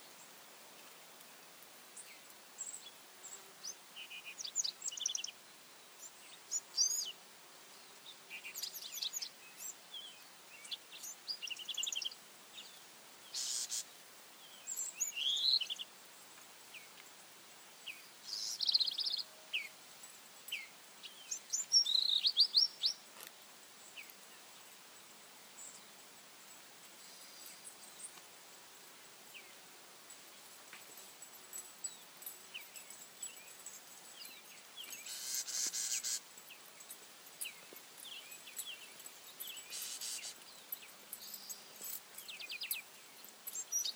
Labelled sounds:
Bewick's Wren (Thryomanes bewickii)